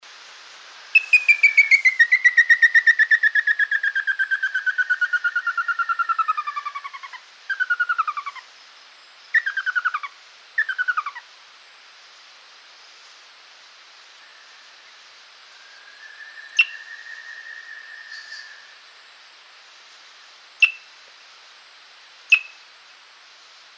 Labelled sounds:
Slaty Bristlefront (Merulaxis ater)
- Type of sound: call, song
- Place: Estação Ecológica de Bananal, Bananal, São Paulo, Brazil
- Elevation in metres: 1350
- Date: 1995-03-18 17:52
- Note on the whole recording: DCB 070-12d